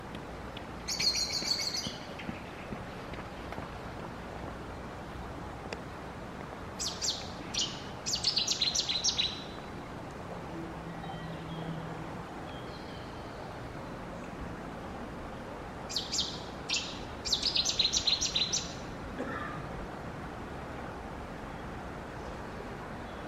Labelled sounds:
Cetti's Warbler (Cettia cetti)
- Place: Debabarrena (near Elgoibar), Gipuzkoa, Euskadi, Spain
- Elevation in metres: 50
- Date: 2020-11-17 12:00
- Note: Orilla de un río entre casas, canalizado y con poca vegetación